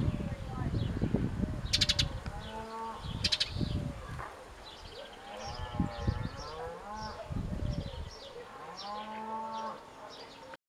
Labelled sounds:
Eurasian Tree Sparrow (Passer montanus)
- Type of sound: song